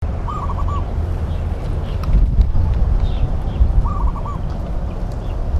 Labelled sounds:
Zebra Dove (Geopelia striata)
- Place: Weiwoying Park, Kaohsiung, Taiwan
- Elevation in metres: 10
- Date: 2010-04-09 06:18